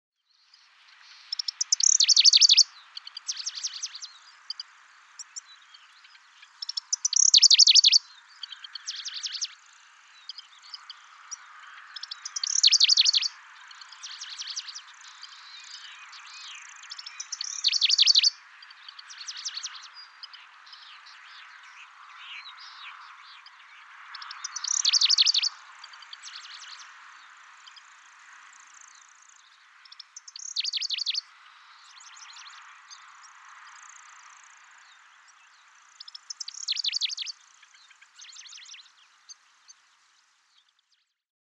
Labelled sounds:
Middendorff's Grasshopper Warbler (Helopsaltes ochotensis)
- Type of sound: song
- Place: Kiritappu area, Hokkaido, Japan
- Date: 2015-06-03 7:00